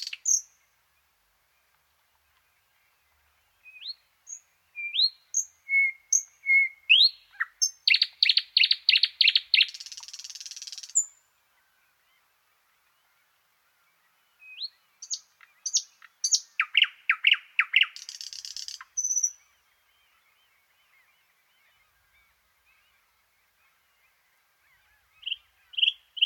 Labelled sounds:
Thrush Nightingale (Luscinia luscinia)
- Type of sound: song